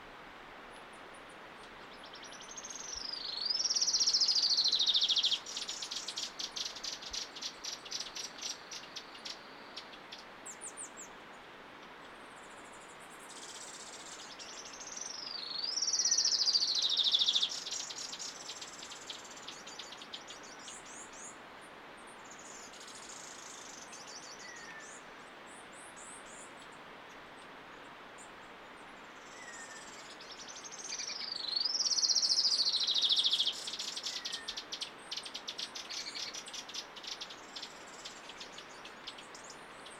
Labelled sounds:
Citrine Warbler (Myiothlypis luteoviridis)
- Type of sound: song
- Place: Corani Aqueduct Road, Cochabamba, Bolivia
- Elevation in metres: 2600
- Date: 2021-04-07 07:12